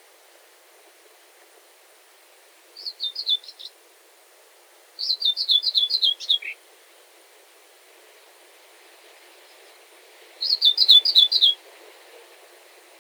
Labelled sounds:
Common Whitethroat (Curruca communis)